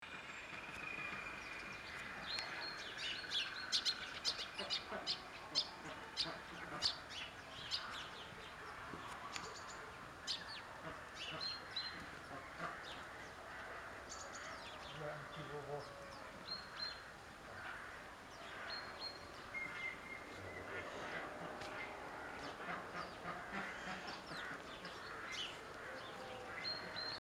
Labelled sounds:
House Sparrow (Passer domesticus)
- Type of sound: call
- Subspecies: domesticus
- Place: Toky, Pidvolochys'kyi district, Ternopil's'ka oblast, Ukraine
- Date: 2017-09-20 08:14